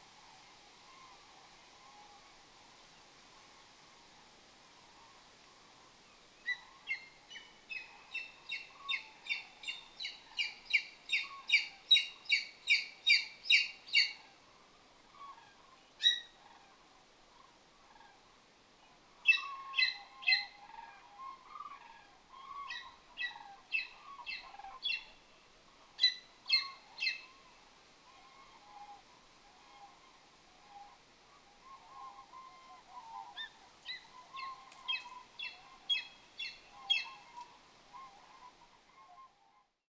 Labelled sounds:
Greater Spotted Eagle (Clanga clanga)